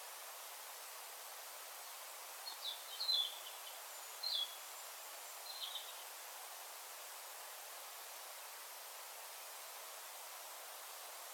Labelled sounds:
European Robin (Erithacus rubecula)
- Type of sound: song